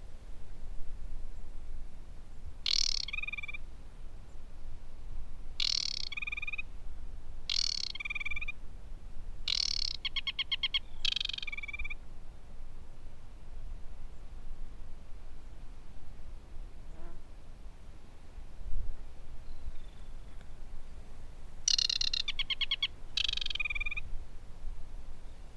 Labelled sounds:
Aquatic Warbler (Acrocephalus paludicola)
- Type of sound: song